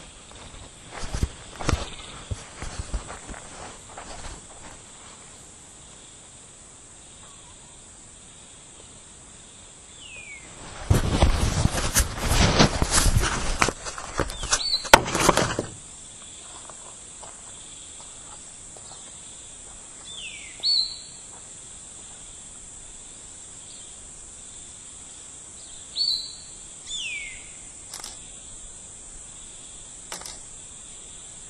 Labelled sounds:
African Cuckoo-Hawk (Aviceda cuculoides)
- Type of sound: flight call